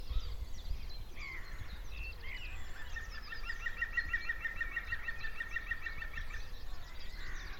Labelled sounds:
European Green Woodpecker (Picus viridis)
- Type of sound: song
- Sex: male
- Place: Peine (near Edemissen), Niedersachsen, Germany
- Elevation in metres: 60
- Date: 2021-04-02 08:25